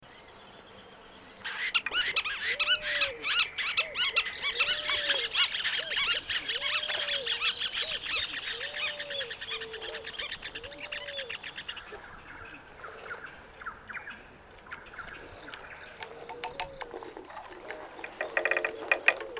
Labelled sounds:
White-fronted Woodpecker (Melanerpes cactorum)
- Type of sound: call, drumming
- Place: Pousada Piuval, Transpantaneira km 12, MT, Brazil
- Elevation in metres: 120
- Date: 2012-10-12 08:00